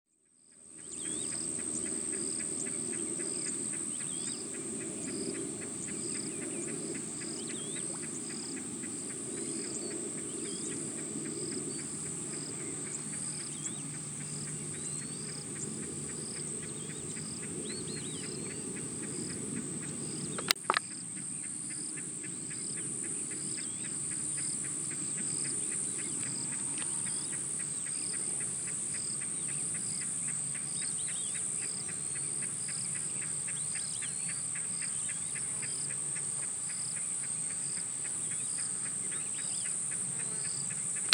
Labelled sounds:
African Snipe (Gallinago nigripennis)
- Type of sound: song
- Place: First Wetland Zone 4, Macaneta, Incomati Delta, Marracuene District, Maputo Province, Mozambique
- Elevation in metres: 0
- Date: 2022-02-10 06:30
- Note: The male African Snipes (about 4) are displaying regularly over this wet grassland now but this is the clucking sound of a bird on the ground, suspected to be a female. The recording is about 40 seconds, in fact 2 sections of 20 seconds each which seems to be the "average" duration of the clucking call